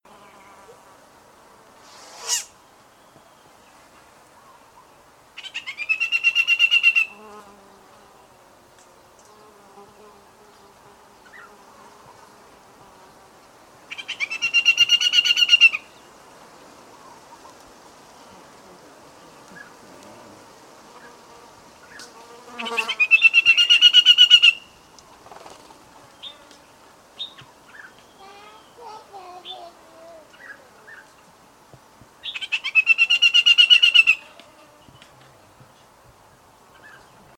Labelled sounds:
Mauritius Cuckooshrike (Lalage typica)
- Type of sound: call, song
- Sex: male
- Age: adult
- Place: Chamarel, Rivière Noire District, Mauritius
- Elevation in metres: 550
- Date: 2019-11-10 12:30